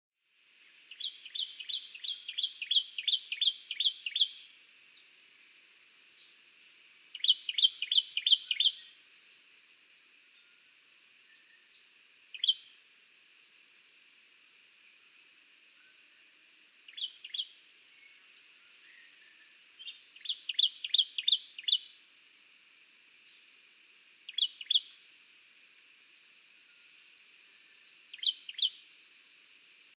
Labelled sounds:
Common Tailorbird (Orthotomus sutorius)
- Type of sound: song
- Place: Base of Old road to Fraser's Hill. The Gap, Pahang, Malaysia
- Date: 2014-05-28 10:00